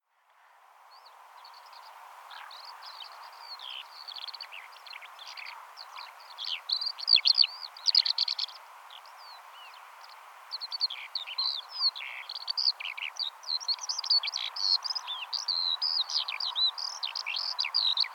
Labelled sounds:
Eurasian Skylark (Alauda arvensis)
- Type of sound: song
- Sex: male
- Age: adult
- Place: Sandemar, Sweden
- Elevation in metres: 15
- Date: 2021-02-28 10:30
- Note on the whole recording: Very recently returned bird in song flight over potential breeding habitat